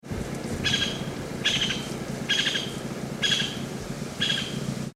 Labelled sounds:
Golden-cheeked Woodpecker (Melanerpes chrysogenys)
- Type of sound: call
- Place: Estacion biologica de Chamela, Jalisco, Mexico
- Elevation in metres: 90
- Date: 2010-06-01 13:00
- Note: bird out of sight. Thanks to Jorge Vega-Rivera, head of the Chamela biology station, for help with species identification